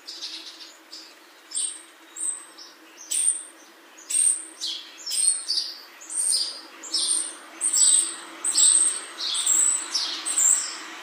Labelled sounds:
Common Starling (Sturnus vulgaris)